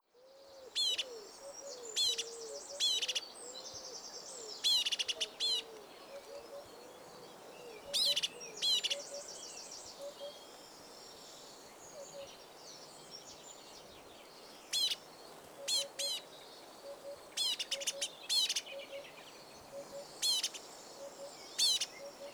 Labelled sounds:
Rock Sparrow (Petronia petronia)
- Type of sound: alarm call
- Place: Tierra de Tábara (near Escober de Tábara), Zamora, Castilla y León, Spain
- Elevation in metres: 800
- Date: 2023-05-23 8:17